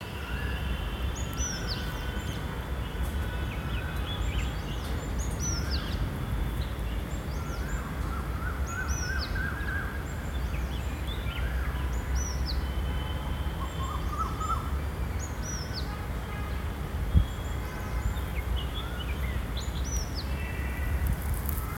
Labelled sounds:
Cinereous Tit (Parus cinereus)
- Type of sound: song
- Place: Prabhag 36 (near Pune), Pune, Maharashtra, India
- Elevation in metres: 550
- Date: 2018-05-20 18:30
- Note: One bird of a pair was singing from an electrical pole